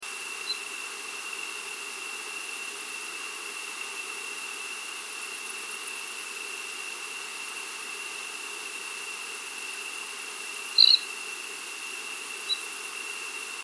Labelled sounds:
Dunlin (Calidris alpina)
- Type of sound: flight call, nocturnal flight call
- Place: Cabo Peñas (near Luanco), Asturias, Principado de Asturias, Spain
- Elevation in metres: 30
- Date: 2020-09-04 02:54